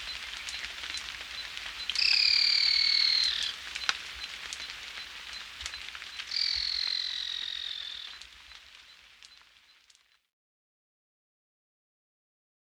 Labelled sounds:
Rufous-headed Pygmy Tyrant (Pseudotriccus ruficeps)
- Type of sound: song